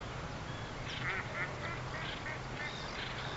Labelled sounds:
Mallard (Anas platyrhynchos)
- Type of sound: alarm call
- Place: Alatyr, Russian Federation
- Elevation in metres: 130
- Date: 2012-08-05